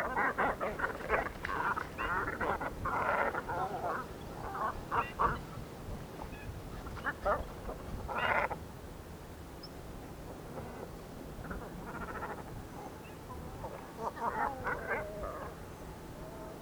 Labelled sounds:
Great Cormorant (Phalacrocorax carbo)
- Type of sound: call